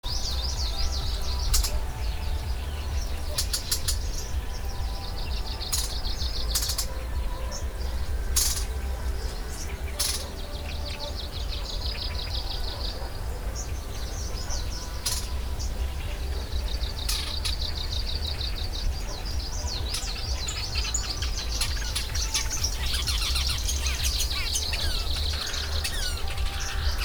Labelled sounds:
Thick-billed Warbler (Arundinax aedon)
- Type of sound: call
- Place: Sibirtsevo, Chernigovskiy rayon, Primorskiy kray, Russian Federation
- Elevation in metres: 70
- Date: 2015-05-22 09:30